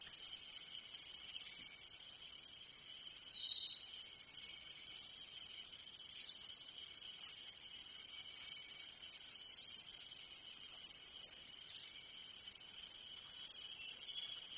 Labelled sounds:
Grey-chested Jungle Flycatcher (Cyornis umbratilis)
- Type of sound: song
- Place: Panti Bird Sanctuary, Johor, Malaysia
- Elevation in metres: 30
- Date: 2015-04-19 16:30